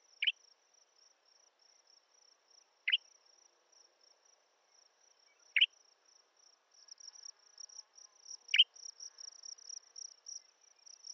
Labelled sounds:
Western Meadowlark (Sturnella neglecta)
- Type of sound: call